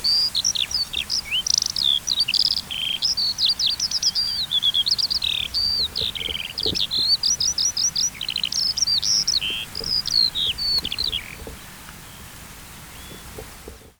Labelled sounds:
Eurasian Skylark (Alauda arvensis)
- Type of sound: song
- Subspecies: arvensis
- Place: Kluizendok, Gent, Oost-Vlaanderen, Belgium
- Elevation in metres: 10
- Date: 2022-05-07 20:00